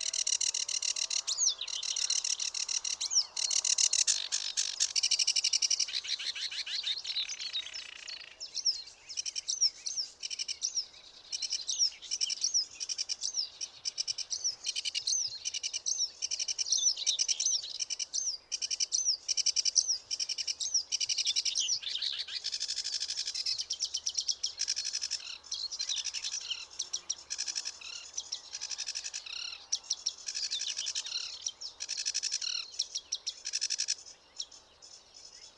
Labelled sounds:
Sedge Warbler (Acrocephalus schoenobaenus)
- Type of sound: song